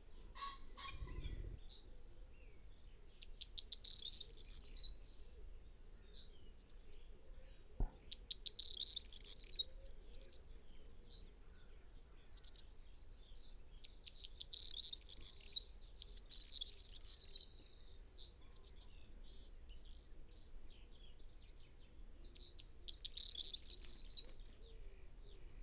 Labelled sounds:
Corn Bunting (Emberiza calandra)
- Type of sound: song